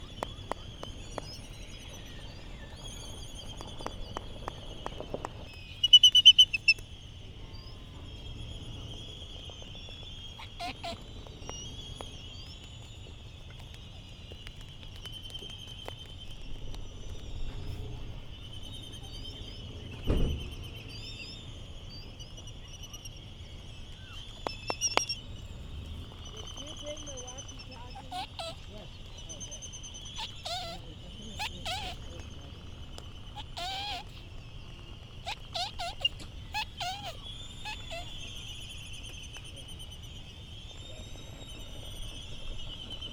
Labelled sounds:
Laysan Albatross (Phoebastria immutabilis)
- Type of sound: call, clappering bills
- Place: Sand Island, Midway Atoll, United States
- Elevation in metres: 10
- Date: 2012-03-16 18:42